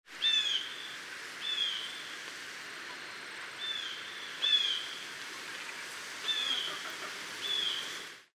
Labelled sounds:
Blue Jay (Cyanocitta cristata)
- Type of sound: call
- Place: Bombay Hook NWR, Smyrna, Kent County, Delaware, United States
- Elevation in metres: 0
- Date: 2017-10-24 12:00